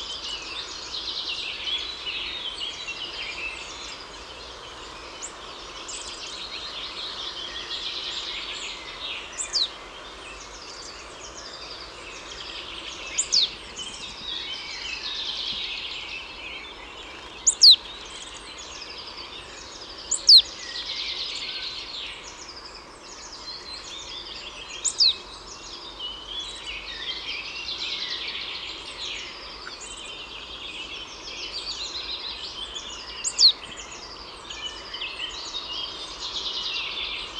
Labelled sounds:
Marsh Tit (Poecile palustris)